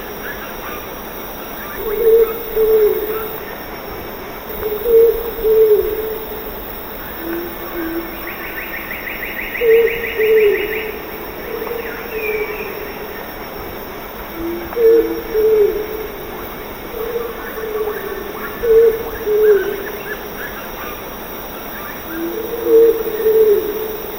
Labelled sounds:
Bornean Ground Cuckoo (Carpococcyx radiceus)
- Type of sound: song
- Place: Borneo Rainforest Lodge, Danum Valley, Sabah, Borneo, Malaysia
- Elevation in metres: 170
- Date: 2015-11-09 09:30